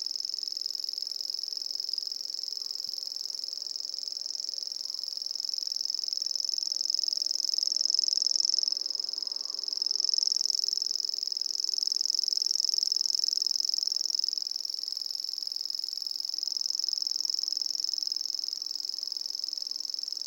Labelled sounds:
Common Grasshopper Warbler (Locustella naevia)
- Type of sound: song